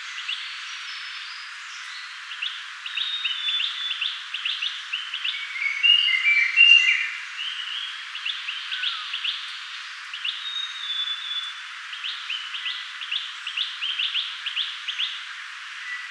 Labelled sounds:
Dapple-throat (Arcanator orostruthus)
- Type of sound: song